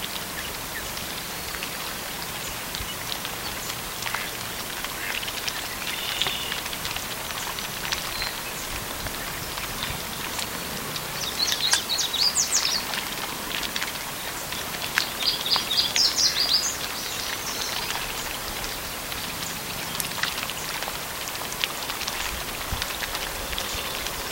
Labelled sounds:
American Black Duck (Anas rubripes)
- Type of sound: call